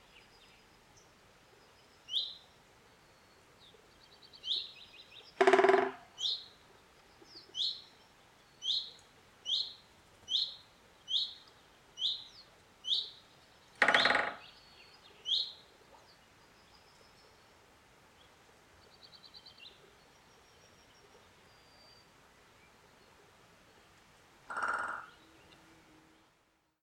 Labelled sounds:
Great Spotted Woodpecker (Dendrocopos major)
- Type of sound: drumming